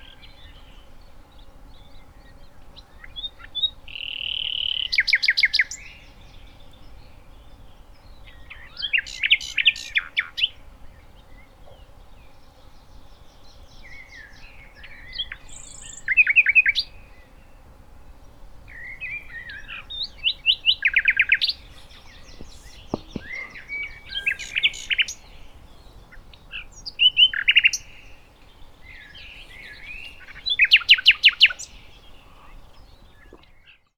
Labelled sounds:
Common Nightingale (Luscinia megarhynchos)
- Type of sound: song